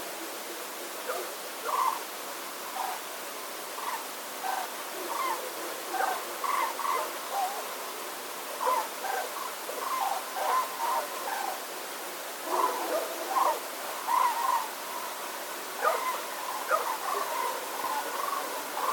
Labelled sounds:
Common Crane (Grus grus)
- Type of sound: nocturnal flight call